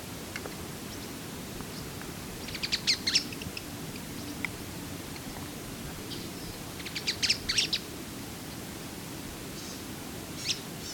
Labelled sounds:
Necklaced Spinetail (Synallaxis stictothorax)